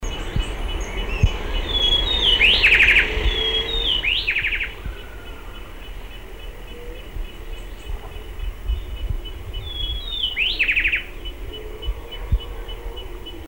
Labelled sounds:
Rufous-breasted Wren (Pheugopedius rutilus)
- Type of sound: song
- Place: Reserva Los Besotes_Vereda Los Besotes (Cerro Los Besotes), municipio Valledupar, Cesar, Colombia
- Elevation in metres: 470
- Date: 2001-05-24 07:00